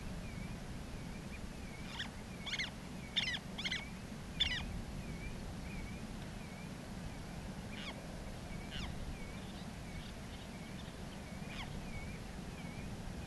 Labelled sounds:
Least Tern (Sternula antillarum)
- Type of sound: flight call
- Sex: male
- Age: adult
- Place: Portrane, County Dublin, Ireland
- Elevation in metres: 0
- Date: 2021-06-27 09:00
- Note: Recorded at Little Tern colony at Portrane, Co Dublin